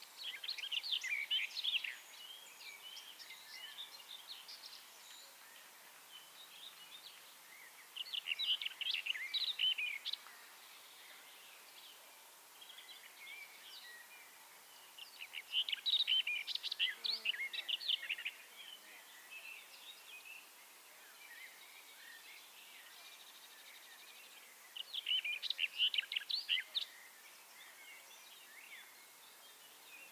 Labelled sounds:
Barred Warbler (Curruca nisoria)
- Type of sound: song